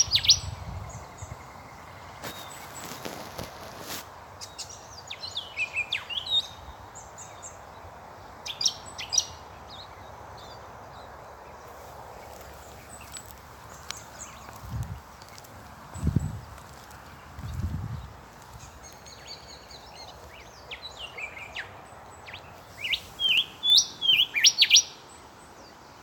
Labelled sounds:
Rufous Whistler (Pachycephala rufiventris)
- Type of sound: song